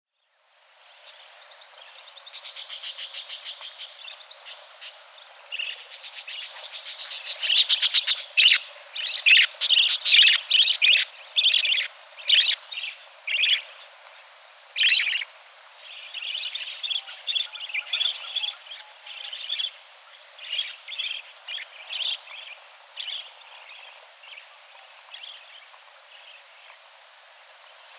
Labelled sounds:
Budgerigar (Melopsittacus undulatus)
- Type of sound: call
- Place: Sturt NP, Olive Downs area, New South Wales, Australia
- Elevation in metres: 190
- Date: 2020-08-26 07:30